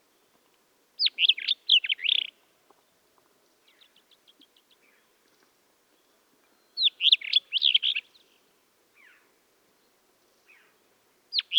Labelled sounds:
Red-tailed Wheatear (Oenanthe chrysopygia)
- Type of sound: song